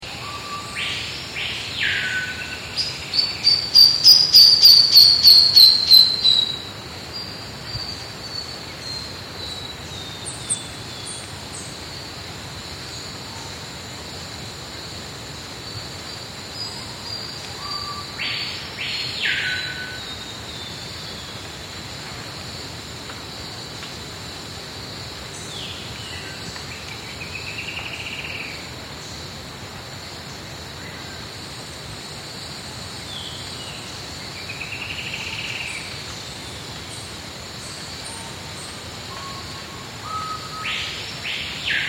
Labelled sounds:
Black-tailed Leaftosser (Sclerurus caudacutus)
- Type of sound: song
- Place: Serranía Tequeje, La Paz, Bolivia
- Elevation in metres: 350
- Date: 2000-04-07 9:33
- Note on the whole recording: With a second bird in the background